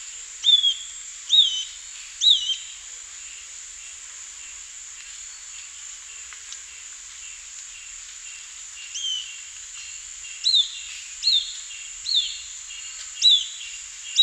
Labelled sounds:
Grey-crowned Flatbill (Tolmomyias poliocephalus)
- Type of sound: song